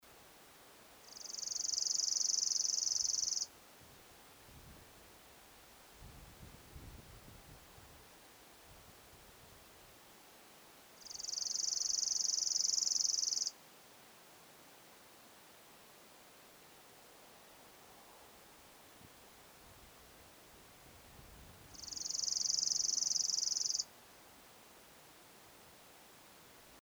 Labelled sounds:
Chipping Sparrow (Spizella passerina)
- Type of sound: song
- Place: Stony Creek Metropark, Macomb County, Michigan, United States
- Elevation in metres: 240
- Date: 2016-06-29 12:00